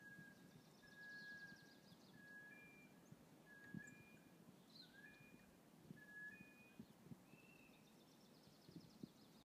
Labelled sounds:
Grey Hawk (Buteo plagiatus)
- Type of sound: call
- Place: Huachuca Canyon, Cochise County, Arizona, United States
- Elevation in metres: 1800
- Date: 2016-03-30 08:30